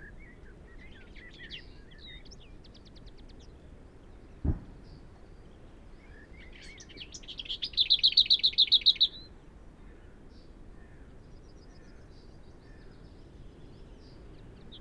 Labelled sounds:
Lesser Whitethroat (Curruca curruca)
- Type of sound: song